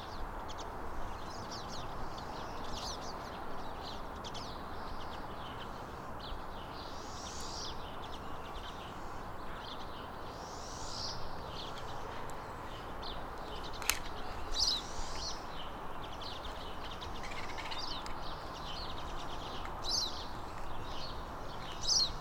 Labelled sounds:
Pine Siskin (Spinus pinus)
- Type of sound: song